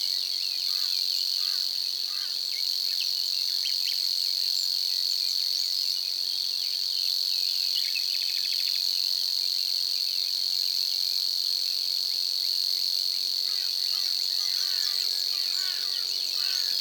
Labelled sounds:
Savi's Warbler (Locustella luscinioides)